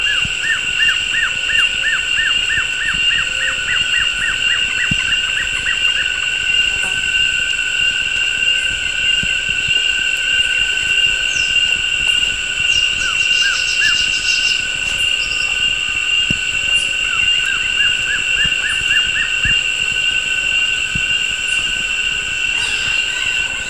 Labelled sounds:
Black-crested Antshrike (Sakesphorus canadensis)
- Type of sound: song
- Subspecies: intermedius
- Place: Lower Rio Caura area, Bolivar 50 -, Venezuela
- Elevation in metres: 100
- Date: 1997-03-26 16:00